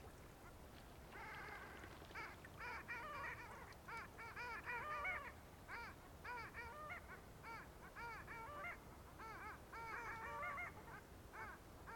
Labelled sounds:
Long-tailed Duck (Clangula hyemalis)
- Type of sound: call, wing beats
- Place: Gdańsk, Gdańsk, Pomorskie, Poland
- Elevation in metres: 0
- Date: 2022-01-19 11:38
- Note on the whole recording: Large river mouth. Recorder zoom H1n. No edit